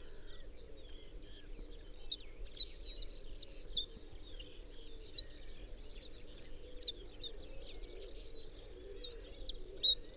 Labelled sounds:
Common Chiffchaff (Phylloscopus collybita)